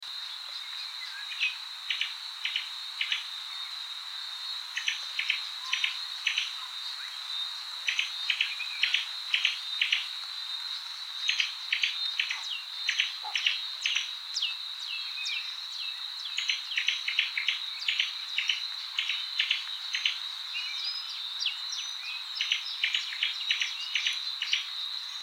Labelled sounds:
Green-backed Camaroptera (Camaroptera brachyura)
- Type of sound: song
- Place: Dlinza Forest Nature Reserve, Kwazulu-Natal, South Africa
- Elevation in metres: 550
- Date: 2018-12-28 06:25